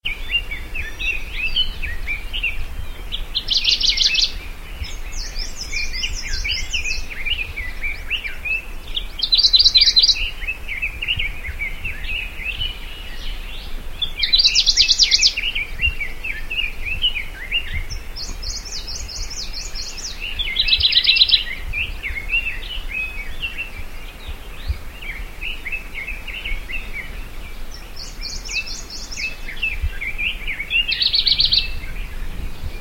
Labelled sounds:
Grey-crowned Warbler (Phylloscopus tephrocephalus)
- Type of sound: song
- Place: Hunan province Hu Ping Shan, China
- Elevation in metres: 1800
- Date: 2010-05-25